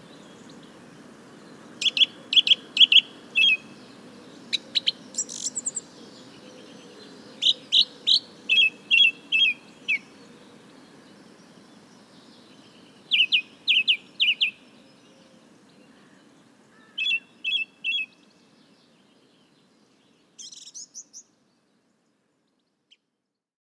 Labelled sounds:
Song Thrush (Turdus philomelos)
- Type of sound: song